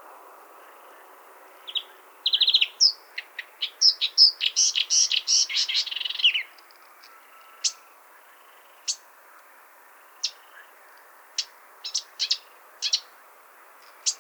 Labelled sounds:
Marsh Warbler (Acrocephalus palustris)